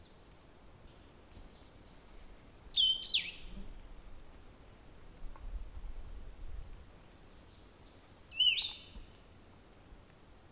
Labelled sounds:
Blue-headed Vireo (Vireo solitarius)
- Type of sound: song
- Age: adult
- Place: Morton Cutoff Rd, Oxford Co., Maine, United States
- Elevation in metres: 480
- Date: 2017-06-09 14:20